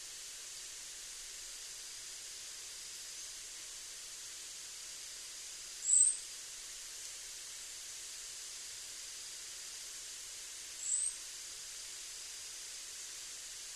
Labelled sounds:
Abyssinian Ground Thrush (Geokichla piaggiae)